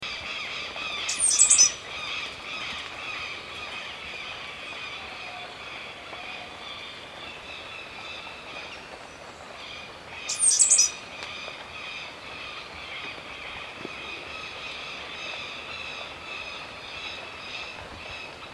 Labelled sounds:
Sooty Grassquit (Asemospiza fuliginosa)
- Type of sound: song
- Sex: male
- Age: adult
- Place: Joinville, Santa Catarina, Brazil
- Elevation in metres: 180
- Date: 2021-08-30 07:00